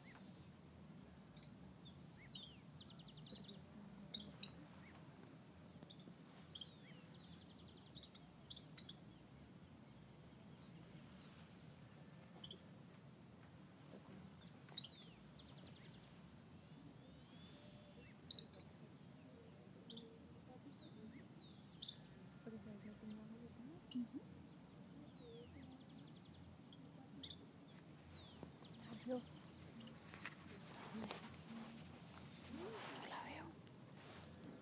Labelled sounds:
Bogota Rail (Rallus semiplumbeus)
- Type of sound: song